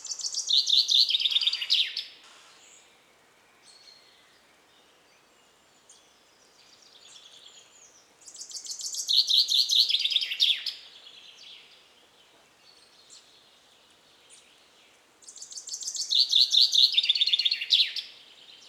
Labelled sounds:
Common Chaffinch (Fringilla coelebs)
- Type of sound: song